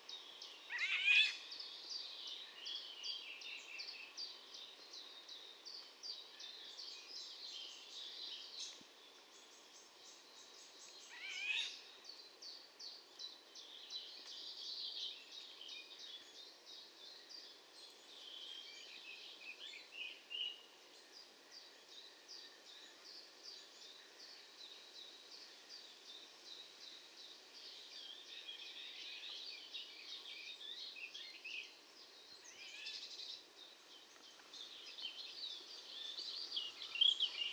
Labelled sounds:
Eurasian Golden Oriole (Oriolus oriolus)